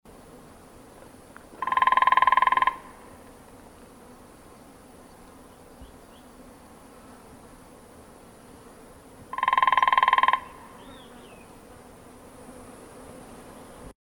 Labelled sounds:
Nuttall's Woodpecker (Dryobates nuttallii)
- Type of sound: drumming
- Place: Los Manzanos, Sierra San Pedro Martir, Baja California, Mexico
- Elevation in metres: 1700
- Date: 2001-06-14 16:40